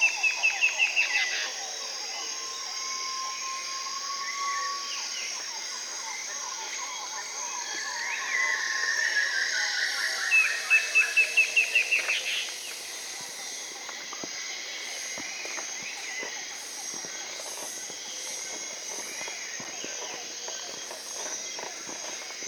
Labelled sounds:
Spix's Warbling Antbird (Hypocnemis striata)
- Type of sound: song